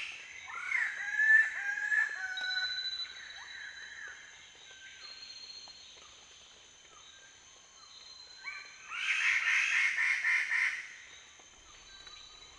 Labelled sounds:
Standardwing (Semioptera wallacii)
- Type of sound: song